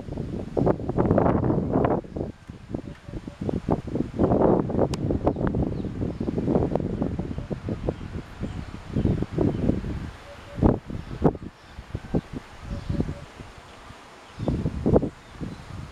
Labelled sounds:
Eurasian Hoopoe (Upupa epops)
- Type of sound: song